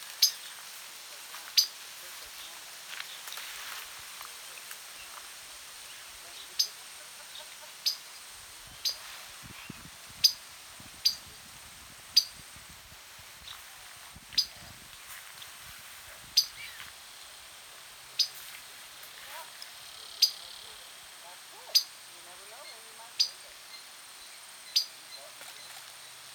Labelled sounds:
Blue Grosbeak (Passerina caerulea)
- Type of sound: alarm call